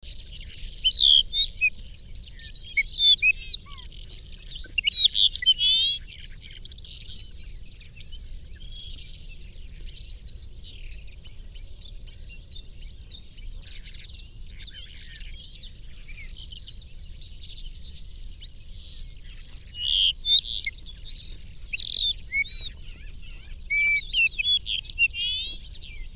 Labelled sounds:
Dupont's Lark (Chersophilus duponti)
- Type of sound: song
- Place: Campo de Belchite (near Codo), Zaragoza, Aragon, Spain
- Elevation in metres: 260
- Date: 2022-05-12 07:30